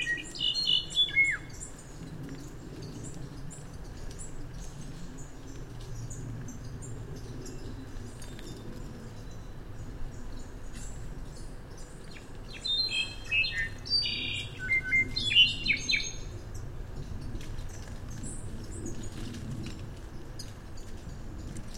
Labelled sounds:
Slate-colored Solitaire (Myadestes unicolor)
- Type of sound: call